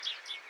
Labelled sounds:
Common Chaffinch (Fringilla coelebs)
- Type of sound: aberrant, call, odd call reminding Richard's Pipit
- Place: Le Reposoir, Haute-Savoie, Auvergne-Rhône-Alpes, France
- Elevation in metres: 1800
- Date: 2020-06-06 17:00